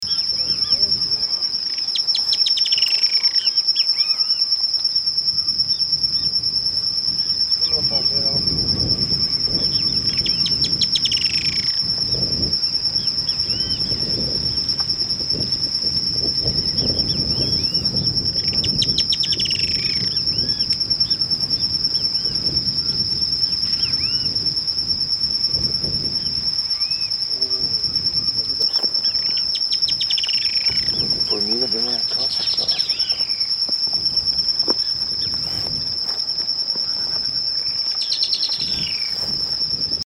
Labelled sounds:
Curve-billed Reedhaunter (Limnornis curvirostris)
- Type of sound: call, song
- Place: Mostardas, State of Rio Grande do Sul, Brazil
- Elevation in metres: 10
- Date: 2019-11-22 06:30